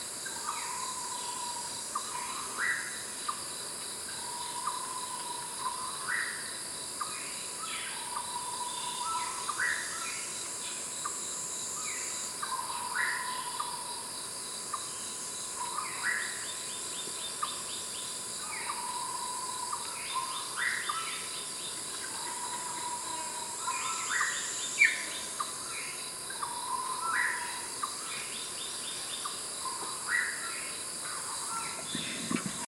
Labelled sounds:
Taiwan Scimitar Babbler (Pomatorhinus musicus)
- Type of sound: call